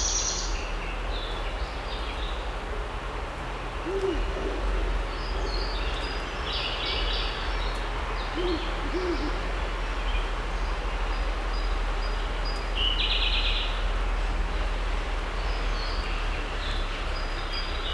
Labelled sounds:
Ural Owl (Strix uralensis)